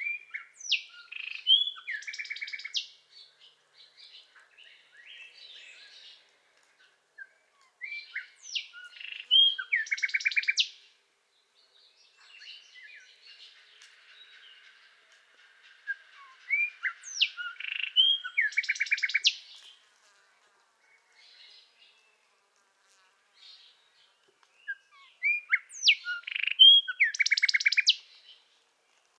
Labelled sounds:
Sinaloa Wren (Thryophilus sinaloa)